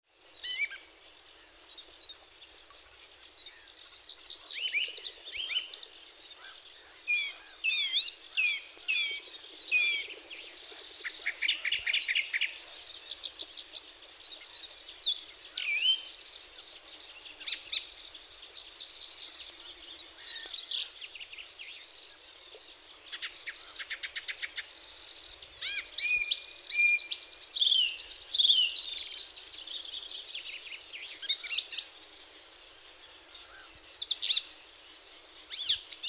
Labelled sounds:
Song Thrush (Turdus philomelos)
- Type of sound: song
- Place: Hornborgasjön, Västra Götaland, Sweden
- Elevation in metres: 120
- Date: 1969-06-15 00:00